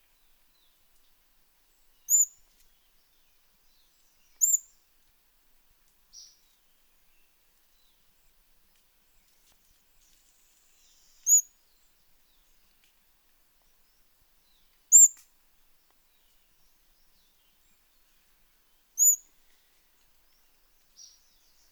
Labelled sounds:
Scarlet-breasted Fruiteater (Pipreola frontalis)
- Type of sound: call